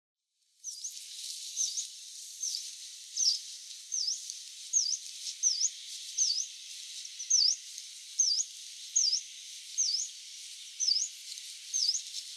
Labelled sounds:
Yellow-browed Warbler (Phylloscopus inornatus)
- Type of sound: call
- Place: Cape Nanhui, China
- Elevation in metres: 0
- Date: 2020-11-12 17:00